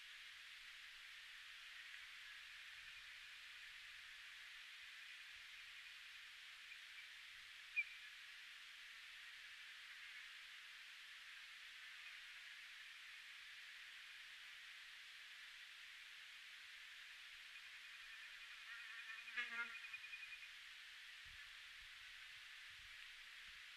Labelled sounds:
Darwin's Nothura (Nothura darwinii)
- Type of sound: song